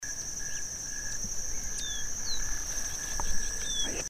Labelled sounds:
White-tailed Goldenthroat (Polytmus guainumbi)
- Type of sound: flight call
- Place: Estancia Virocay, Virasoro, Corrientes, Argentina
- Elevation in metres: 75
- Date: 2011-11-23